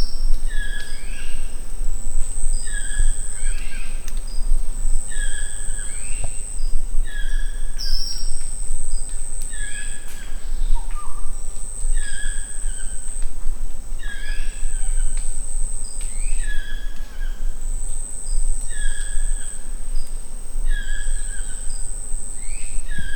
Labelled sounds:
Yellow-throated Toucan (Ramphastos ambiguus)
- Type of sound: song